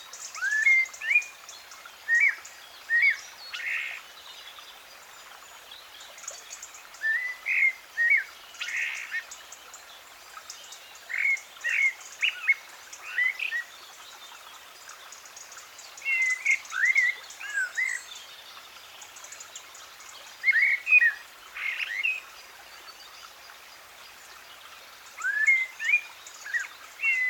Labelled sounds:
Common Blackbird (Turdus merula)